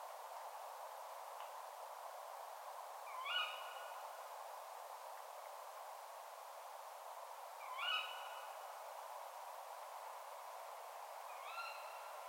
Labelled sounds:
Tawny Owl (Strix aluco)
- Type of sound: call